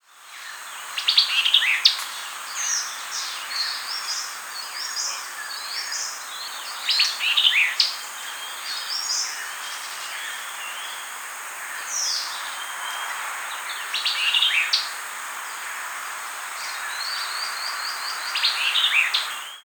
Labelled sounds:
White-eyed Vireo (Vireo griseus)
- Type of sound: song
- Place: Parque Metropolitano, Panama
- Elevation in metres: 50
- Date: 2011-03-02 08:00
- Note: scarce visitor to Panama